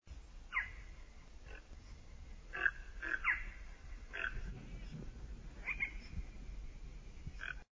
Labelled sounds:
Barred Forest Falcon (Micrastur ruficollis)
- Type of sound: call
- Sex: female, male
- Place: Reserva Guaraní, Misiones, -26.55, -54.13, Argentina
- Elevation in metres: 460
- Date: 2005-02-27 08:00
- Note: Calls of a forest falcon interacting with a Toco Toucan